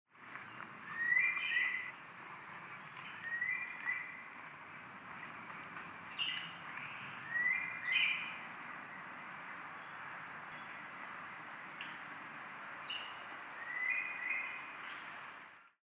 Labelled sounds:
Changeable Hawk-Eagle (Nisaetus cirrhatus)
- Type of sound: call
- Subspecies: andamanensis
- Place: Mount Harriet NP, South Andaman County, Andaman and Nicobar Islands, India
- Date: 2017-04-23 9:00